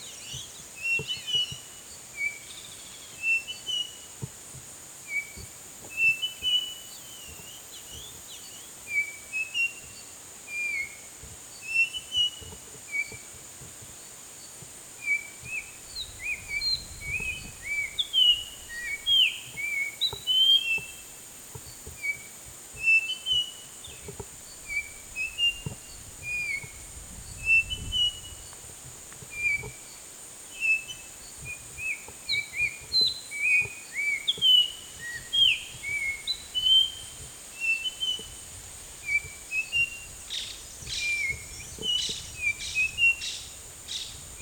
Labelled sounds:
Yellow-backed Oriole (Icterus chrysater)
- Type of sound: call